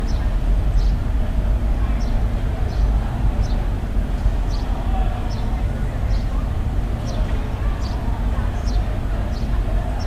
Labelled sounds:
House Sparrow (Passer domesticus)
- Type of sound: call
- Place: São Nicolau (near Lisboa), Lisbon, Lisboa, Portugal
- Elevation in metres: 10
- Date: 2022-04-24 11:02